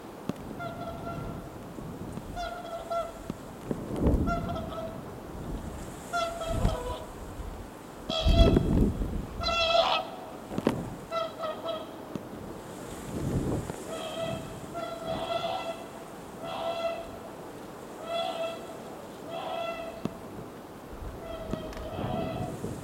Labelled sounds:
Whooper Swan (Cygnus cygnus)
- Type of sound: call, flight call, nocturnal flight call
- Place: Filey, North Yorkshire, England, United Kingdom
- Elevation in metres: 40
- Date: 2020-11-18 23:12